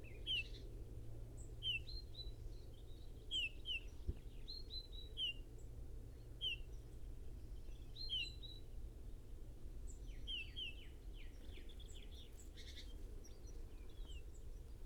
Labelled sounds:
Eurasian Bullfinch (Pyrrhula pyrrhula)
- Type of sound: call